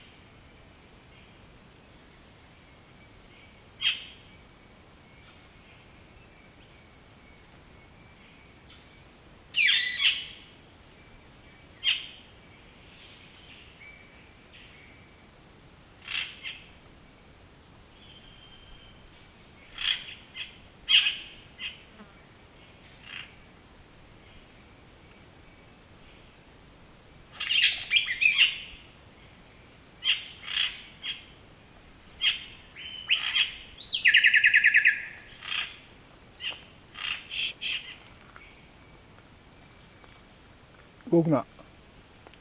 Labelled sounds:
Tooth-billed Bowerbird (Scenopoeetes dentirostris)
- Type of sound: song